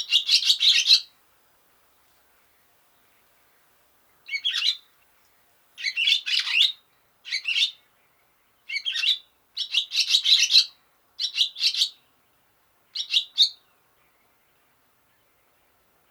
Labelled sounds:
Barn Swallow (Hirundo rustica)
- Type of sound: dawn song